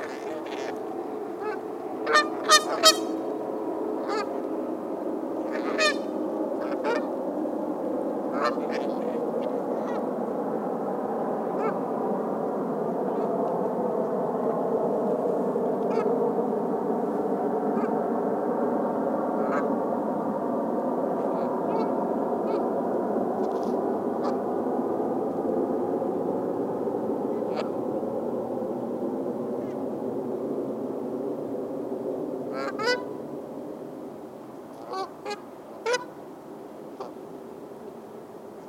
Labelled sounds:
Canada Goose (Branta canadensis)
- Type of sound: call